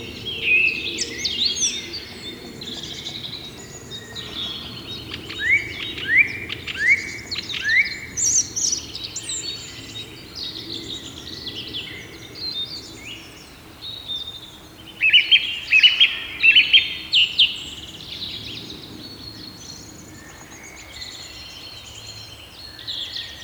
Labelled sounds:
Song Thrush (Turdus philomelos)
- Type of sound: song